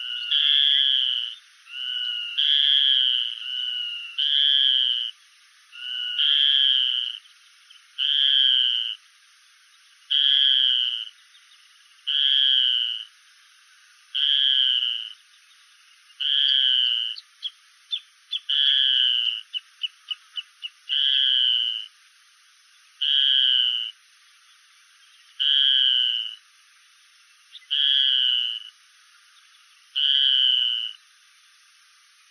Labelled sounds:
Ocellated Crake (Micropygia schomburgkii)